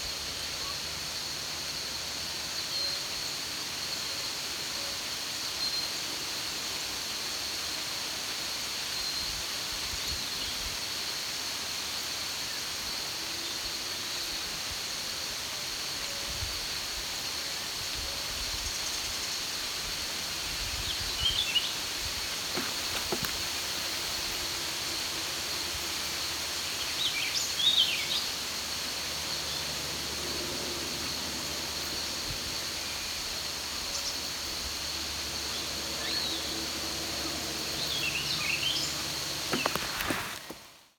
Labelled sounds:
Warbling Vireo (Vireo gilvus)
- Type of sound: subsong